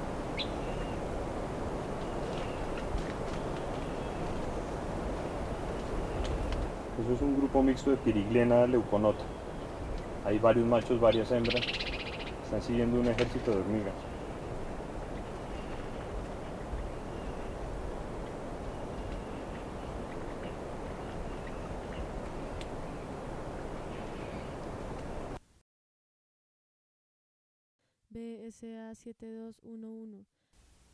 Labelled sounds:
Western Fire-eye (Pyriglena maura)